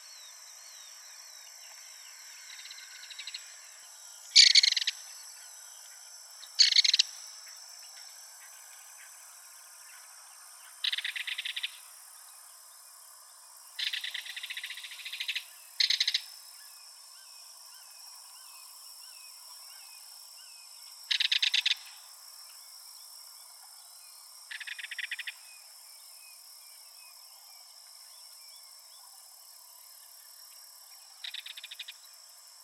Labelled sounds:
Belted Kingfisher (Megaceryle alcyon)
- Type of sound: flight call